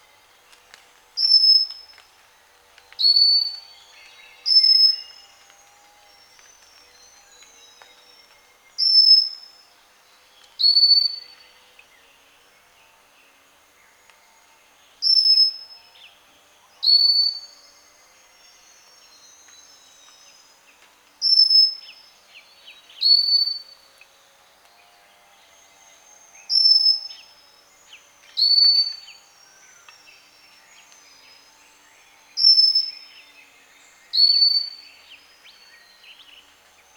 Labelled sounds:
Pygmy Cupwing (Pnoepyga pusilla)
- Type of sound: song